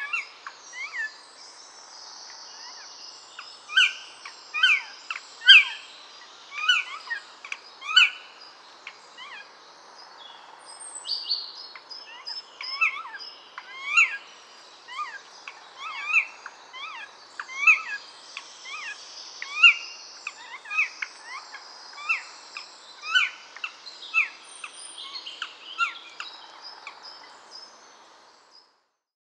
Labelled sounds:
Black Woodpecker (Dryocopus martius)
- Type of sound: call